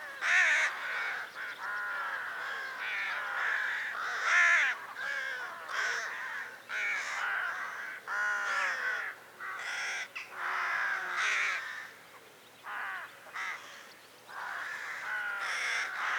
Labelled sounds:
Rook (Corvus frugilegus)